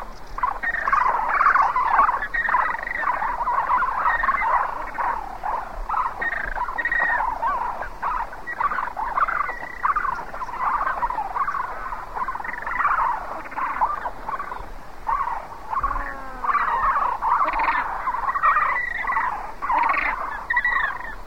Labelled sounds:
James's Flamingo (Phoenicoparrus jamesi)
- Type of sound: call